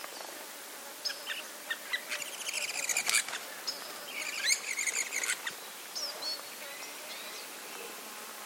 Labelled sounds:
Nutting's Flycatcher (Myiarchus nuttingi)
- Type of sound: call
- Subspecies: inquietus
- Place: Bill Williams River NWR, Arizona, United States
- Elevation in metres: 140
- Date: 2013-05-16 08:00
- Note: Recording made in the area of the breeding territory from earlier in the spring. Two individuals were observed; appeared to be a juvenile chasing/following an adult. Birds were moving through dense mesquite bosque at the edge of a riparian/desert interface. First cut of these birds (second cut at XC209823)